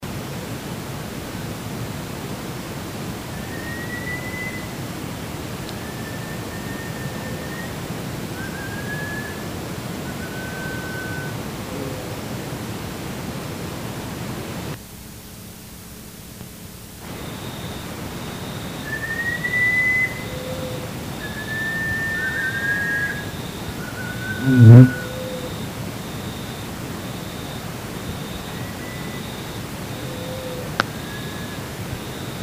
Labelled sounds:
Eastern Striolated Puffbird (Nystalus striolatus)
- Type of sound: song
- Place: Left bank of Rio Teles Pires, Paranaita, Mato Grosso, Brazil
- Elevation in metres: 190
- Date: 2009-06-11 08:30
- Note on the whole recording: two different takes, same two individuals